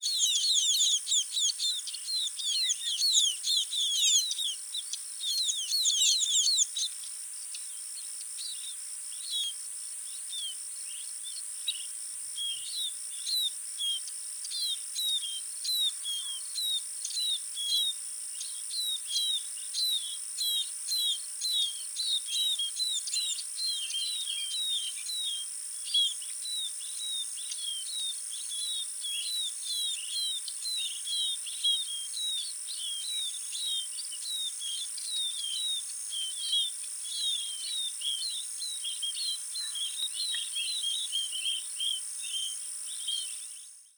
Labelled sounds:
Scaly-breasted Munia (Lonchura punctulata)
- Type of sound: call
- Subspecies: topela
- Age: adult, juvenile
- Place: That Luang lake & fields, Vientiane Prefecture, Laos
- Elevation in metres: 170
- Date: 2022-11-07 07:30
- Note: Small flock calling while feeding in tall grass/bushes